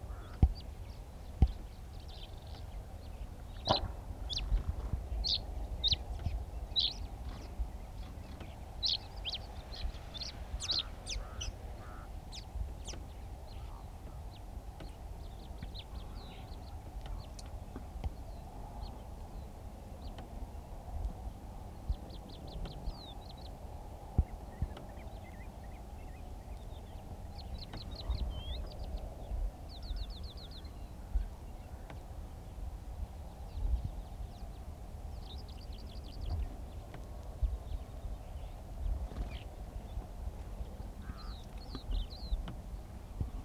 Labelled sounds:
Grey-backed Sparrow-Lark (Eremopterix verticalis)
- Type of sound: call